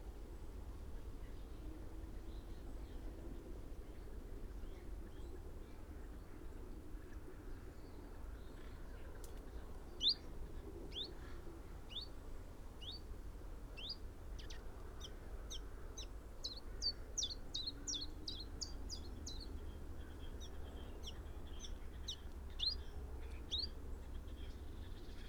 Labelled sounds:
Common Chiffchaff (Phylloscopus collybita)